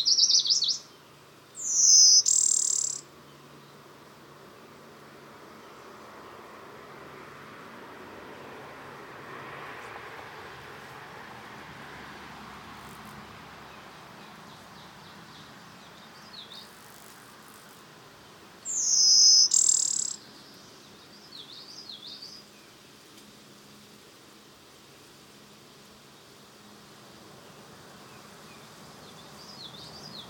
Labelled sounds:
Blue-winged Warbler (Vermivora cyanoptera)
- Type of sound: song